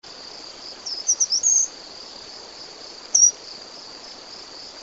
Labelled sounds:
Short-toed Treecreeper (Certhia brachydactyla)
- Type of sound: song
- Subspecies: megarhynchos
- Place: Domaine du Rey, Lignairolles, France
- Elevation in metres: 225
- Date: 2008-05-15